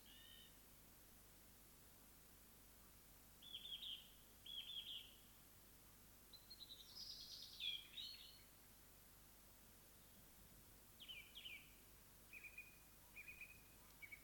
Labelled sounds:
Song Thrush (Turdus philomelos)
- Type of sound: song